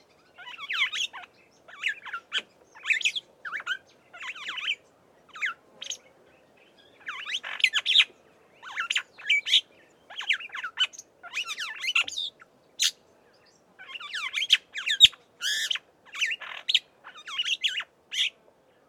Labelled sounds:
Cape Starling (Lamprotornis nitens)
- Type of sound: song